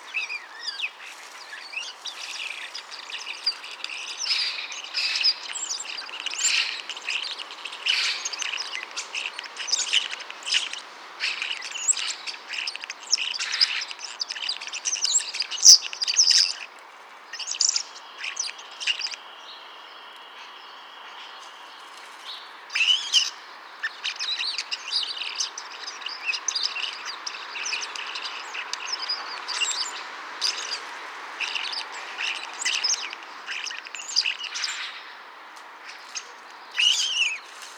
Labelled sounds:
Common Starling (Sturnus vulgaris)